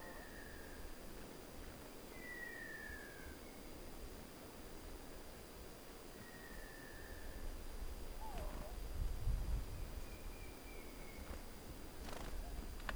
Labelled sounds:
Montezuma Quail (Cyrtonyx montezumae)